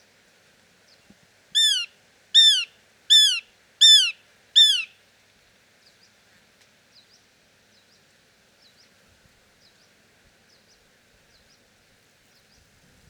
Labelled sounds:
Shikra (Accipiter badius)
- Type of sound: call
- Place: Topar Village, Almaty Province, Kazakhstan
- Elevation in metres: 360
- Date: 2014-05-16 10:30